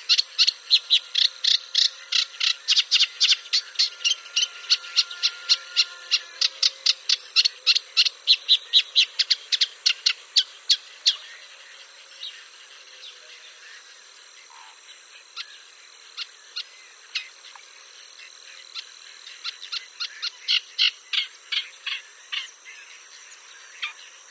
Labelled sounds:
African Reed Warbler (Acrocephalus baeticatus)
- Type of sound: song